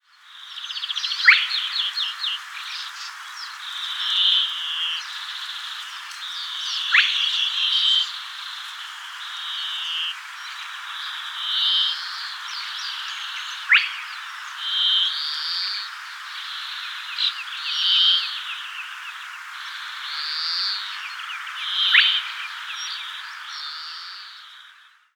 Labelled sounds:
Spotted Crake (Porzana porzana)
- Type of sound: song
- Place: Hammervatnet, Levanger, Nord-Trøndelag, Norway
- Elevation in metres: 30
- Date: 2015-05-15 21:00